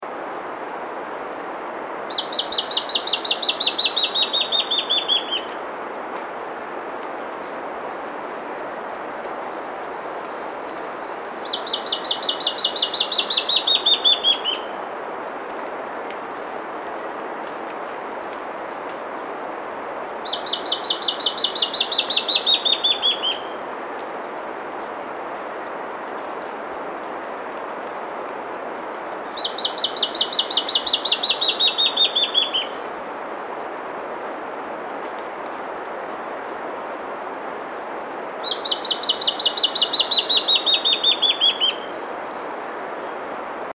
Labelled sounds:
Black-faced Antbird (Myrmoborus myotherinus)
- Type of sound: song
- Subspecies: ochrolaemus
- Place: Novo Progresso, State of Pará, Brazil
- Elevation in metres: 260
- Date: 2019-06-18 06:30